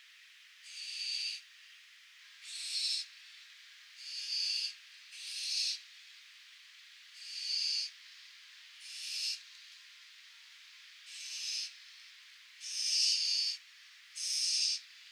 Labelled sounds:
Western Barn Owl (Tyto alba)